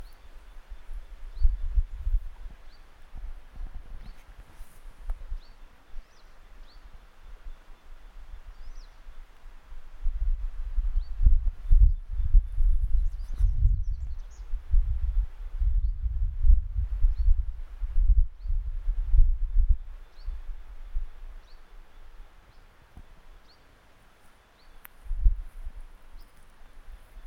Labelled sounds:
Regal Sunbird (Cinnyris regius)
- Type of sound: call
- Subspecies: regius
- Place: Rwenzori Mountains, Western Region, Uganda
- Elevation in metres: 3170
- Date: 2023-06-28 16:00